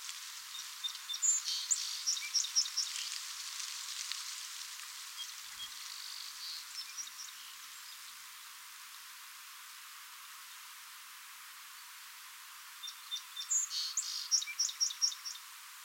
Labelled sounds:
Song Sparrow (Melospiza melodia)
- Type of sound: song